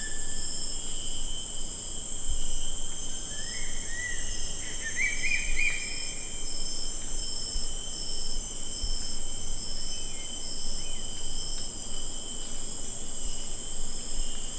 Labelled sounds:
Crested Serpent Eagle (Spilornis cheela)
- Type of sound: duet